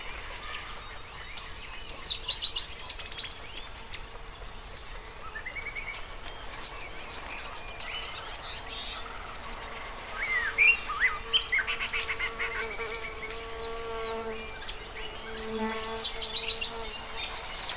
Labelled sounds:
Rusty-crowned Ground Sparrow (Melozone kieneri)
- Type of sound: song
- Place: El Jacal de San Antonio area, Colima, Mexico
- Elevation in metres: 1000
- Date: 2002-03-27 06:30
- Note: ID certainty 100%. (Archiv. tape 142 side B track 7 seq. A)